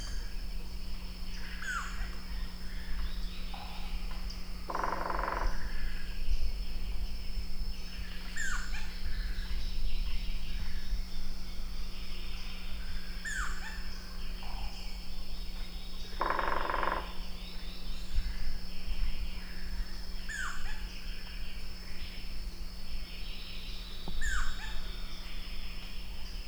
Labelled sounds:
Chestnut-colored Woodpecker (Celeus castaneus)
- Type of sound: call, drumming
- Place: Chan Chich lodge, Belize
- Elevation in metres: 140
- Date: 2019-03-06 06:13